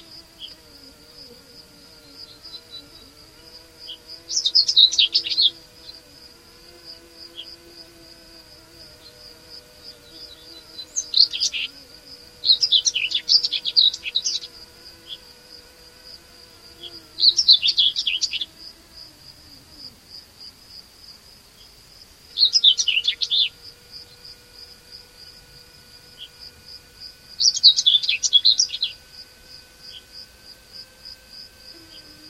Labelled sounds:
Common Whitethroat (Curruca communis)
- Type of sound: song